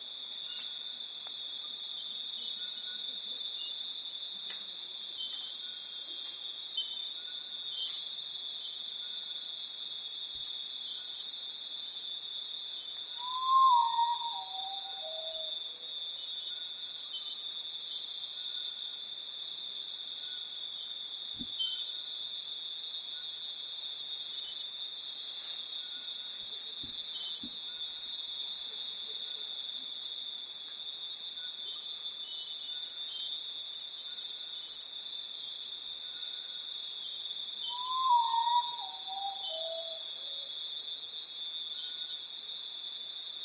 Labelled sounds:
Common Potoo (Nyctibius griseus)
- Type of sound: song